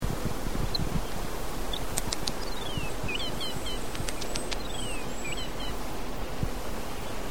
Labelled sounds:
Violet-throated Starfrontlet (Coeligena violifer)
- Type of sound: song, song in flight (the ticking is not tape noise!)
- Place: Chojña Khota, first lower camp; near Inquisivi, La Paz 3100 -, Bolivia
- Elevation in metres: 3200
- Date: 1993-12-07 12:00